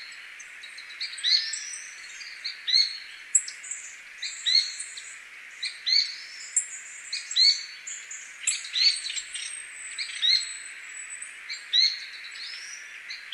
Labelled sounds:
Azara's Spinetail (Synallaxis azarae)
- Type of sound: song